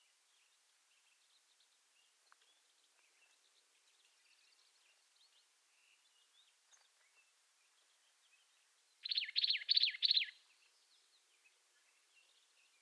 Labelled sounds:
Juniper Titmouse (Baeolophus ridgwayi)